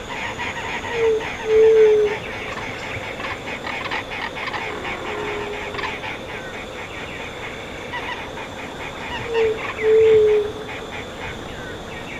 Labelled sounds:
White-tipped Dove (Leptotila verreauxi)
- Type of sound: song
- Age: adult
- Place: Aquidauana, MS. Road to Barra Mansa, Brazil
- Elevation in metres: 120
- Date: 2023-11-25 06:30